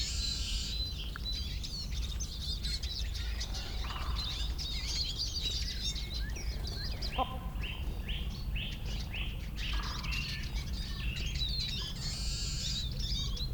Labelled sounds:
Eurasian Siskin (Spinus spinus)